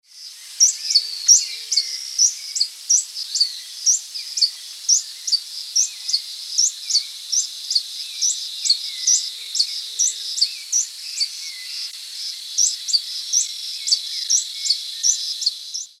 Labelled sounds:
Scale-throated Hermit (Phaethornis eurynome)
- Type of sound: song
- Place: PN Iguazu, Misiones, Argentina
- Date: 1995-12-12